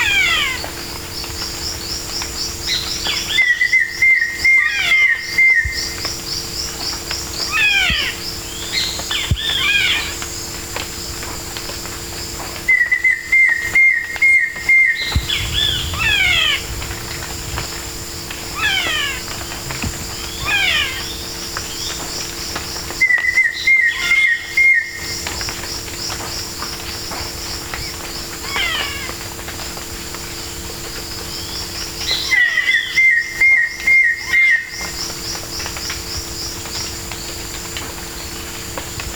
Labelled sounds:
White-shouldered Antbird (Percnostola melanoceps)